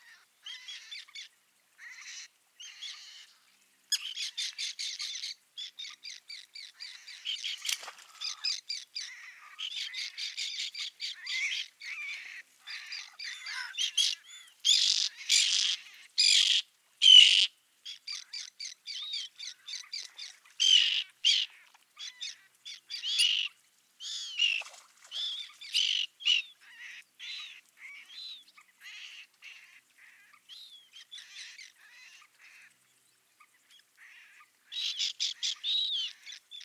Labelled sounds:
Common Tern (Sterna hirundo)
- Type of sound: begging call